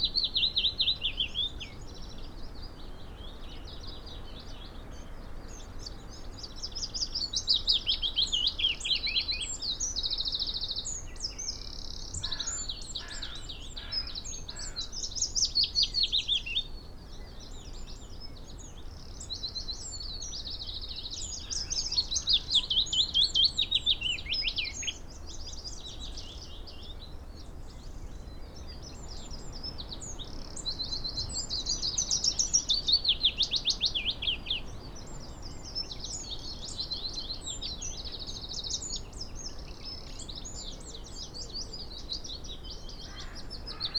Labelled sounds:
Willow Warbler (Phylloscopus trochilus)
- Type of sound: song